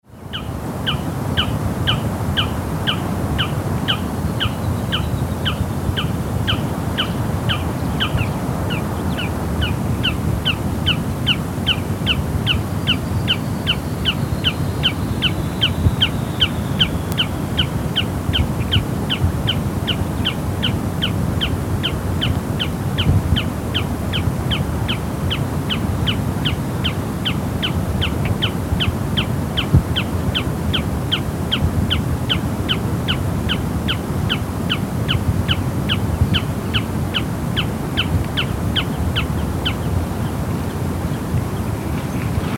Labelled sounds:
Ampay Tapaculo (Scytalopus whitneyi)
- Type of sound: song
- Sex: male
- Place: Apurímac: Cerro Turronmocco, Peru
- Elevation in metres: 3500
- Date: 1987-03-17
- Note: Songs of two males. First 8 s the same individual as in the last 32 s of XC436055 and in XC436056, to be designated as type, collected next morning (ZMUC 80025), last 34 s the same individual as first 62 s in XC436055. Semi-humid shrubbery. Tape reference: 1987 IIIA 262-273 (Scyamp03)